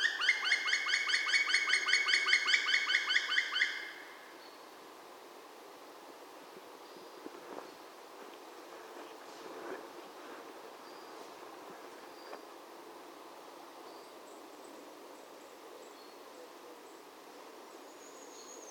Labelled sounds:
Black Woodpecker (Dryocopus martius)